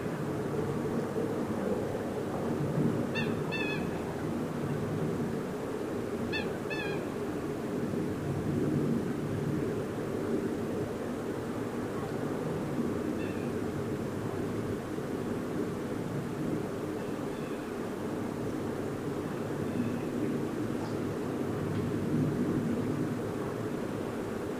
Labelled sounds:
Eurasian Coot (Fulica atra)